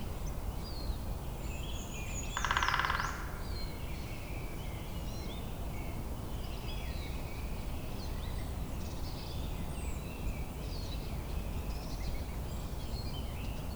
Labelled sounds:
Great Spotted Woodpecker (Dendrocopos major)